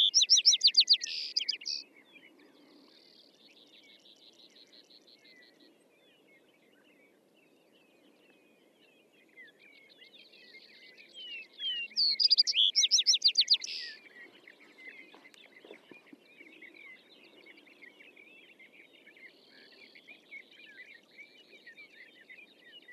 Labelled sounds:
Vesper Sparrow (Pooecetes gramineus)
- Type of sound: song